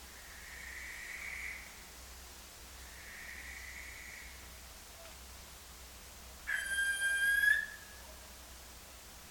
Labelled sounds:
Western Barn Owl (Tyto alba)
- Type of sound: flight call
- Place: Plourhan, Côtes-d'Armor, Bretagne, France
- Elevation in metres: 80
- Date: 2020-07-07 01:00